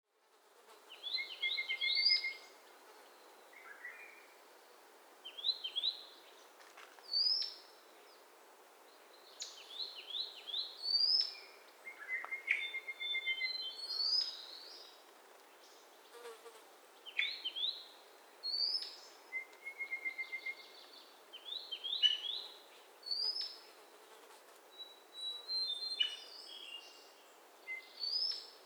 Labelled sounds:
Rufous-capped Babbler (Cyanoderma ruficeps)
- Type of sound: song
- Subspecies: bhamoense
- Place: Wu Wei Temple, Dali, Yunnan, China
- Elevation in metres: 2300
- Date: 2021-07-18 09:30